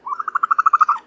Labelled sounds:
Common Ostrich (Struthio camelus)
- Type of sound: call
- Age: juvenile
- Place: Valley Mills, Bosque County, Texas, United States
- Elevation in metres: 200
- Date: 2020-07-01 15:30